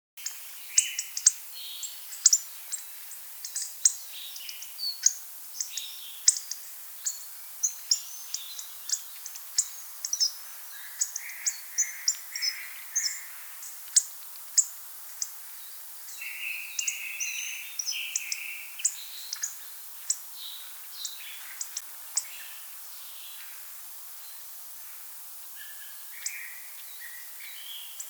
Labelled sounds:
Hawfinch (Coccothraustes coccothraustes)
- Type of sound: call, song
- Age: adult
- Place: Hagenheimer Wald Süd, Hofstetten (near Landsberg), Upper Bavaria, Bavaria, Germany
- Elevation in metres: 700
- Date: 2021-03-08 16:47
- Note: about 8 Coccothraustes in the top of big trees, sing their typical calls in serie, combined with only few high-frequented sih-sounds